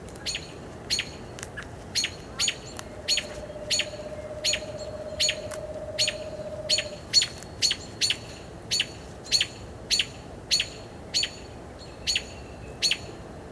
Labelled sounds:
Eastern Screech Owl (Megascops asio)
- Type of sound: call
- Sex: male
- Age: adult
- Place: Glendale, Milwaukee County, Wisconsin, United States
- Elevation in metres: 200
- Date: 2020-05-14 20:04
- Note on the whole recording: Grey morph male eastern screech owl faintly mono-trilling in suburban cavity nest box at sunset mobbed by multiple American robins before departure for nocturnal hunting. 3 EASO owlets in cavity nest box soon to fledge. Flora: Norway pines, pines, arbervaeta, buckthorn, boysenberry, honeysuckle, garden with nocturnal nightcrawlers in view. Recordist trimmed and cut irrelevant sounds (people speaking, trains and cars). SONY ICD-AX412